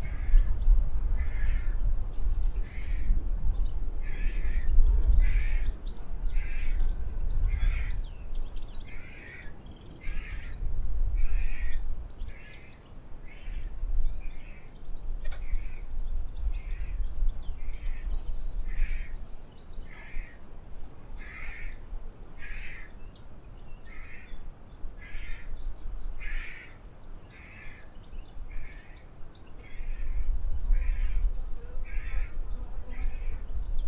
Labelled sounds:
Griffon Vulture (Gyps fulvus)